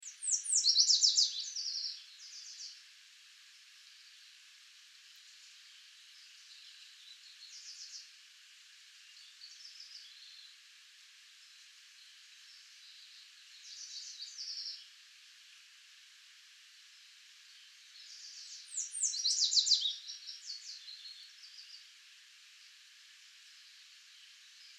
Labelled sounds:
American Yellow Warbler (Setophaga aestiva)
- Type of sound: song
- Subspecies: sonorana
- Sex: male
- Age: adult
- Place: Upper Eagle Creek, Greenlee County, Arizona, United States
- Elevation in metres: 1600
- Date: 2020-05-27 10:45
- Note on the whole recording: different from the ones recorded earlier